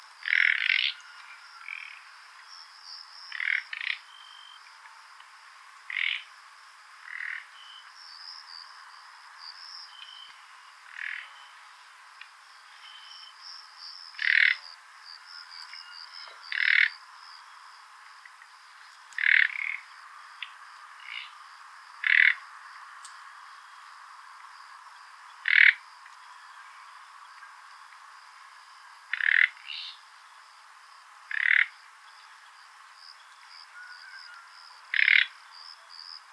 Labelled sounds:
Common Nightingale (Luscinia megarhynchos)
- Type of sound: call
- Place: Montiano, Grosseto, Italy
- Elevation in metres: 240
- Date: 2012-08-23 06:00